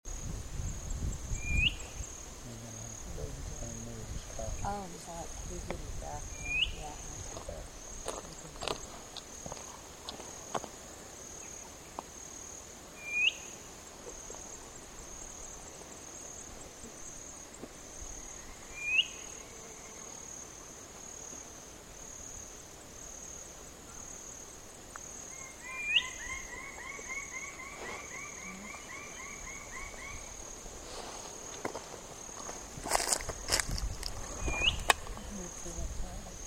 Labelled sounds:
White-bellied Whistler (Pachycephala leucogastra)
- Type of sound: call
- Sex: male
- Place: Varirata NP Approach Road, Central Province, Papua New Guinea
- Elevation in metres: 750
- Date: 2012-08-10 16:30